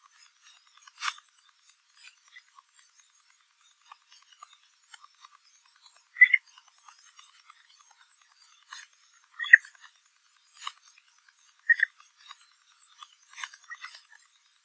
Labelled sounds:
Lichtenstein's Sandgrouse (Pterocles lichtensteinii)